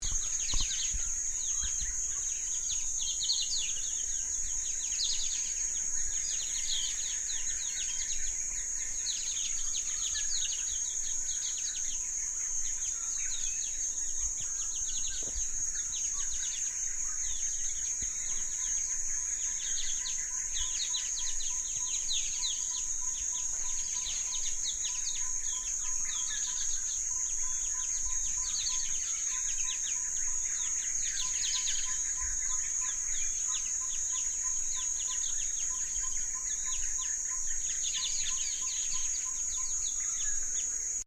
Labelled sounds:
Forest White-eye (Zosterops stenocricotus)
- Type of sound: call
- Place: Moka-Biao Trail, Bioko Sur, Equatorial Guinea
- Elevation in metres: 1600
- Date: 2014-12-23 08:30
- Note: Birds calling in secondary Afromontane forest above Moka, Bioko Sur